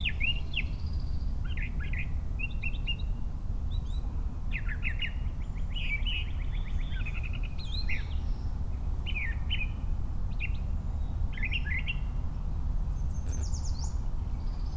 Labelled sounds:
Brown Thrasher (Toxostoma rufum)
- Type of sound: song
- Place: Hyland Lake Park Reserve - Recreation Area (near Bloomington), Hennepin County, Minnesota, United States
- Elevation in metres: 260
- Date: 2020-06-19 08:30